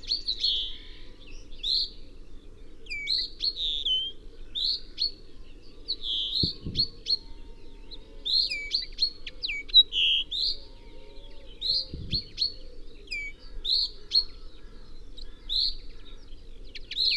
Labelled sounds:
Corn Bunting (Emberiza calandra)
- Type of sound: song